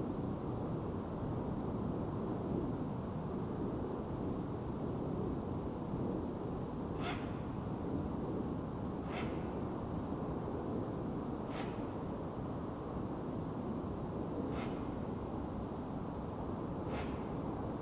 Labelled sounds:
Ural Owl (Strix uralensis)
- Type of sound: call